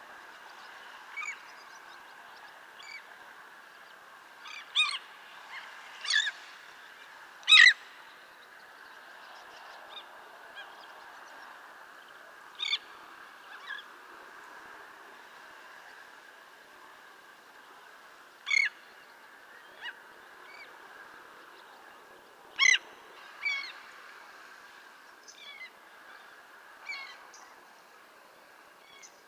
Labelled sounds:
Royal Tern (Thalasseus maximus)
- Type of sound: call